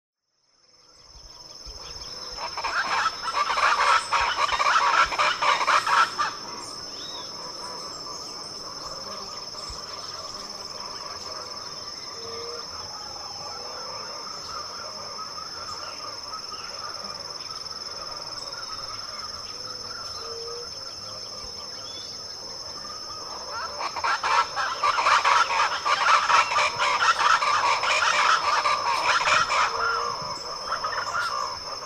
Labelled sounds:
Rufous-vented Chachalaca (Ortalis ruficauda)
- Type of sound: Song-terr. sounds
- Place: San Jose de Buja, Venezuela
- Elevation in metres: 50
- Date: 2007-02-04 06:00
- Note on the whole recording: Several groups answering each other